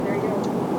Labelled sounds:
Dusky Warbler (Phylloscopus fuscatus)
- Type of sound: call
- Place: South San Francisco, San Mateo County, California, United States
- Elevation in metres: 10
- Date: 2016-09-26 14:43